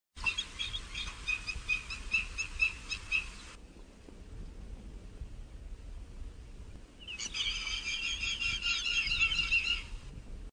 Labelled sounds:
Andean Lapwing (Vanellus resplendens)
- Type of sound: call
- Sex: female, male
- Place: Tucumán: above Tafí del Valle, Argentina
- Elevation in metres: 2400
- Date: 1983-12-20 09:00
- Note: Calls of a perched lapwing, followed later by a flight call